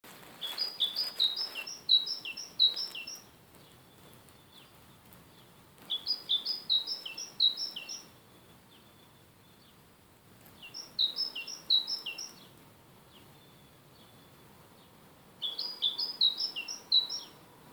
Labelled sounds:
Great Tit (Parus major)
- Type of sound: song
- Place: Mesa Geitonia, Limassol, Cyprus
- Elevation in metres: 110
- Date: 2015-03-23 05:24